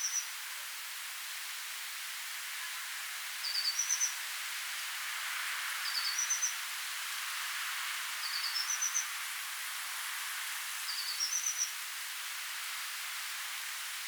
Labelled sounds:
Eurasian Blue Tit (Cyanistes caeruleus)
- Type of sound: song